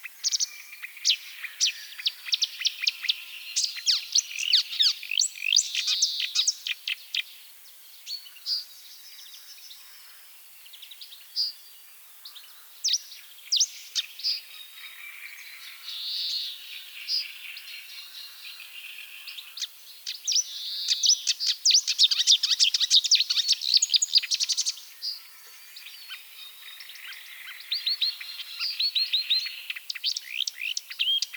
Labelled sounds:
Marsh Warbler (Acrocephalus palustris)
- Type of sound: song